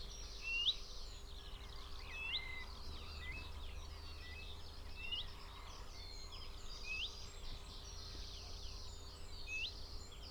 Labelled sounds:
Willow Warbler (Phylloscopus trochilus)